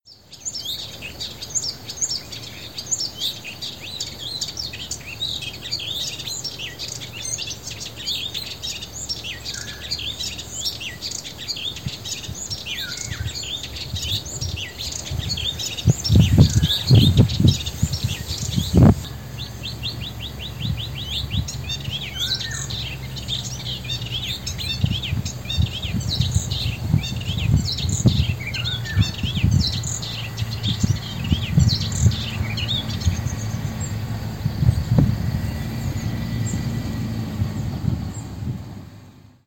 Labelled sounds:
Melodious Warbler (Hippolais polyglotta)
- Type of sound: song
- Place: Cuenca Alta del Manzanares (near Soto del Real), Madrid, Comunidad de Madrid, Spain
- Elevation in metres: 1100
- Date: 2020-06-10 10:37